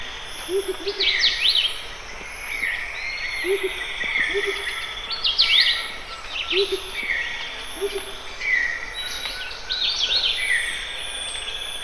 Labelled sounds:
Buff-cheeked Greenlet (Pachysylvia muscicapina)
- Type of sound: song
- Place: Lower Rio Caura area, Bolivar, Venezuela
- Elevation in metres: 50
- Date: 1997-03-24 07:30
- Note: ID certainty 80%. (Archiv. tape 56 side B track 28 seq. C)